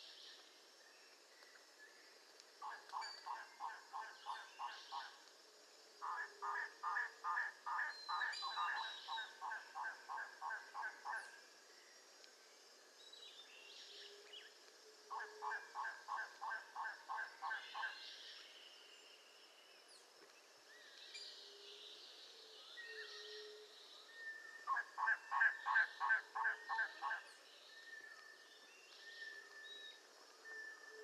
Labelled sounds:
Elegant Trogon (Trogon elegans)
- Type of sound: song